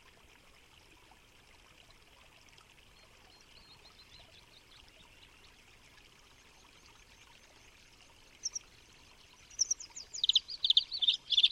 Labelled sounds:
Bluethroat (Luscinia svecica)
- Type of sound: song